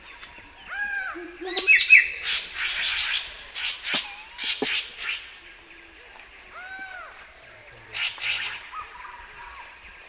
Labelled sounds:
Greater Racket-tailed Drongo (Dicrurus paradiseus)
- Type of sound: call, song
- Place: Tmat Boey, Preah Vihear Province, Cambodia
- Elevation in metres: 70
- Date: 2015-02-08 08:30